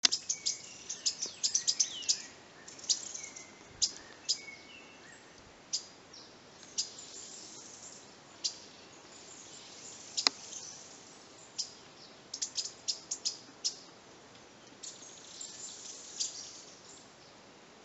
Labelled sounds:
Black-crested Warbler (Myiothlypis nigrocristata)
- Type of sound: alarm call
- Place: El Corona, Saboya, Boyacá, Colombia
- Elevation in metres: 2600
- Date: 2016-01-20 07:00
- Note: Bandada grande, alrededor de 6 indivuos de M. nigrocristata, en compañía de otras especies, Atlapetes, Mecocerculus leucophrys. Solamente vocalizaban activamente los individuos de M. nigrocristata